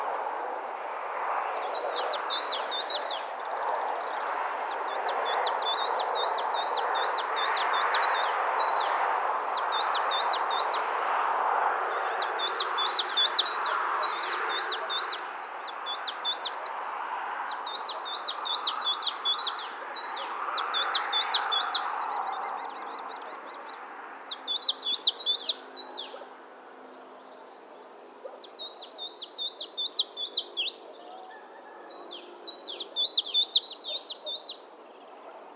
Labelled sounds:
Coal Tit (Periparus ater)
- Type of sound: song
- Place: Toufliht, Al Haouz, Marrakech-Safi, Morocco
- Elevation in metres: 1500
- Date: 2024-03-14 15:30